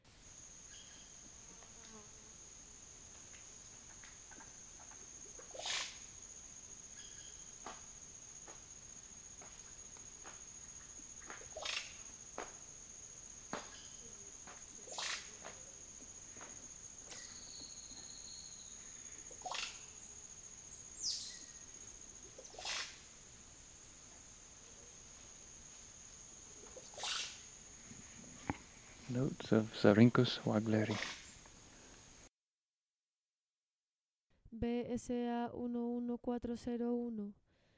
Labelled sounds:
Chestnut-headed Oropendola (Psarocolius wagleri)